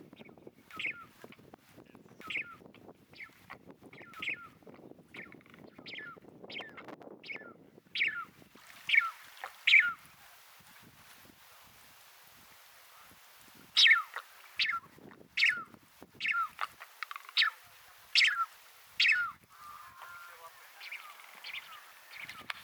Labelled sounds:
Falkland Steamer Duck (Tachyeres brachypterus)
- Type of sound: call
- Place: West Point Island, Falkland Islands, United Kingdom
- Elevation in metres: 10
- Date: 2019-02-19 10:00
- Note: One of the two best recordings that I obtained from the three pairs of Falkland Steamer Ducks near the rocky shore of West Point Island. In this recording, the male lifts his head to 45 degree angle and gives a "grunting" call, the female gives a "squeaking" call repeatedly before both dive in shallow water and steam underwater together